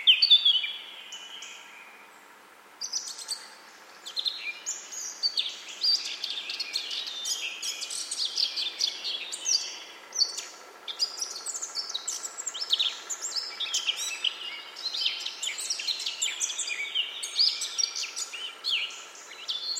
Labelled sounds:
Eurasian Blackcap (Sylvia atricapilla)